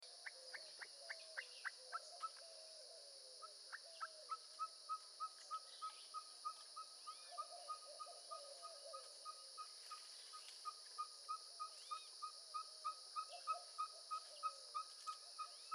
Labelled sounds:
Ferruginous Pygmy Owl (Glaucidium brasilianum)
- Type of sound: interaction calls, song
- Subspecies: intermedium
- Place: Singayta, San Blas, Nayarit, Mexico
- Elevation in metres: 10
- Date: 2019-04-28 17:53
- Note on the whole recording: at least three birds, apparently a territorial dispute, set off by my pathetic pygmy-owl whistles, to which they had responded; various twitters, rattles, and chortles, eventually ending in a chase and a return to prior areas; subspecies uncertain--N vs S Nayarit, and probably somewhat clinal, but San Blas is more southern than Northern, so I have put intermedium at the moment without expert knowledge